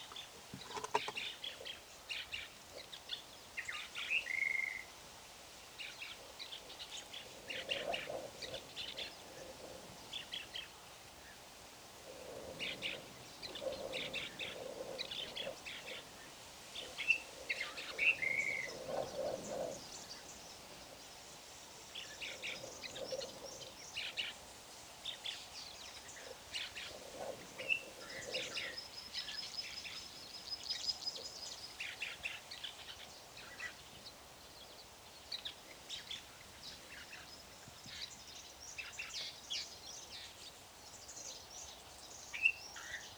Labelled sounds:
South African Cliff Swallow (Petrochelidon spilodera)
- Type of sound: call
- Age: adult
- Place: Valleifontein, kaalspruit, Bloemfonteinunicipality, Free State, South Africa
- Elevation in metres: 1400
- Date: 2023-12-22 09:00